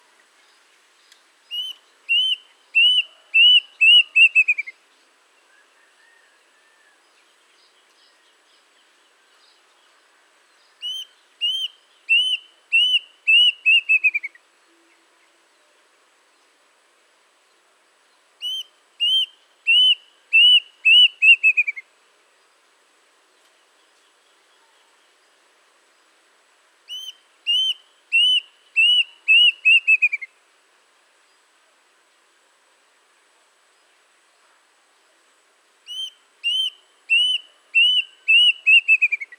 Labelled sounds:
Plaintive Cuckoo (Cacomantis merulinus)
- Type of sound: song
- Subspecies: lanceolatus
- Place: Tegenungan, Sukawati, Gianyar Regency, Bali, Indonesia
- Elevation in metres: 70
- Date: 2022-06-07 16:30
- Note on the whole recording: Agricultural/residential area. Normalised, 12dB HP filt at 1kHz